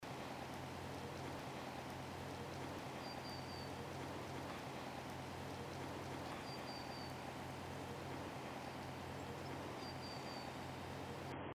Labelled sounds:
Scrub Euphonia (Euphonia affinis)
- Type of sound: call
- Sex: male
- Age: adult
- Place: Confluencia Río Colorado y Río Grande, Grecia, Provincia de Alajuela, Costa Rica
- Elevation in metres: 650
- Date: 2020-02-15 11:30